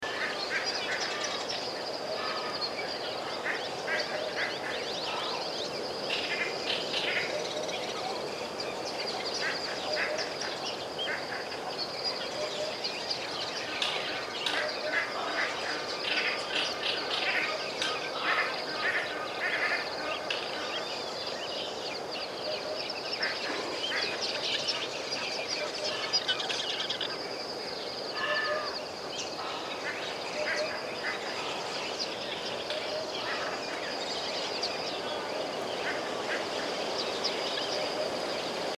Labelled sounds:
Terrestrial Brownbul (Phyllastrephus terrestris)
- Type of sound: call
- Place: Chiredzi, Masvingo Province, Zimbabwe
- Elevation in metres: 300
- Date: 2019-12-06 05:00